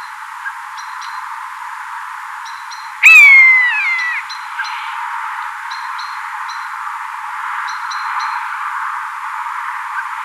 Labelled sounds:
Common Buzzard (Buteo buteo)
- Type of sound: call